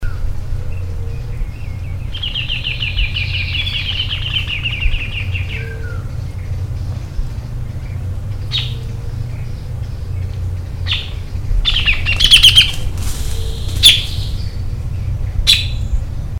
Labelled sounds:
Caribbean Hornero (Furnarius longirostris)
- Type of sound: song
- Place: Parque Nacional Natural Macuira, Colombia
- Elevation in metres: 500
- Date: 2005-07-05 08:00